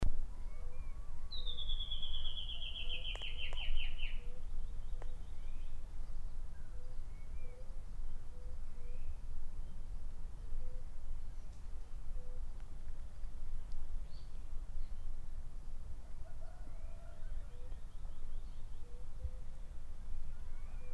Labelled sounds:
White-bellied Antbird (Myrmeciza longipes)
- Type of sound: song
- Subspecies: longipes
- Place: San Isidro (Predio Corponor), vereda El Tabiro, San Cayetano, Norte de Santander, Colombia
- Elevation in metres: 380
- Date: 2009-12-17 06:00